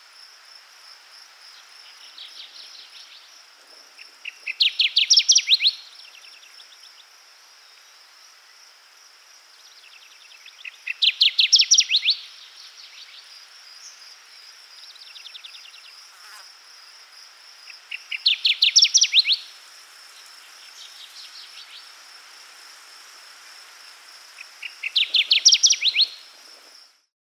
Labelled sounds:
Kirtland's Warbler (Setophaga kirtlandii)
- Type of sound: song